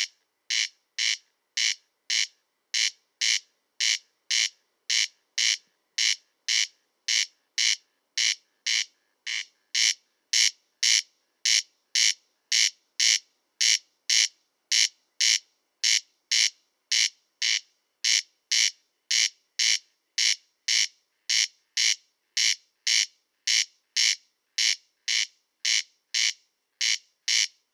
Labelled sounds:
Corn Crake (Crex crex)
- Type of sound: song